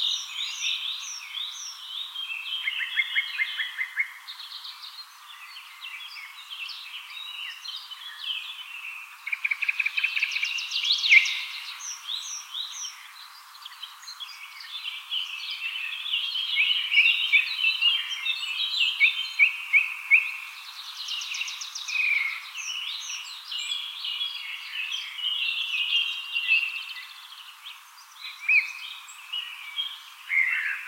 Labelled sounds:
Song Thrush (Turdus philomelos)
- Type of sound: song